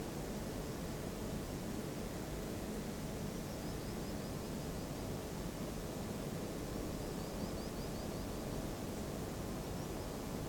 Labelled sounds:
Common Sandpiper (Actitis hypoleucos)
- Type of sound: nocturnal flight call
- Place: Moeskroen, Henegouwen, Waals Gewest, Belgium
- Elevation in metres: 40
- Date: 2020-08-04 03:15